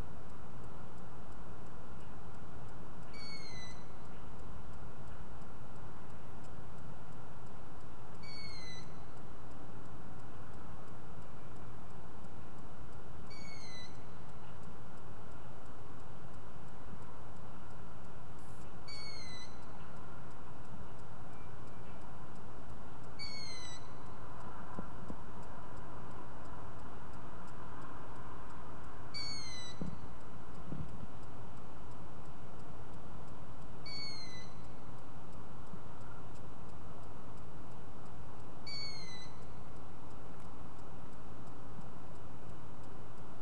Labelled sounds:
Long-eared Owl (Asio otus)
- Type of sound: call?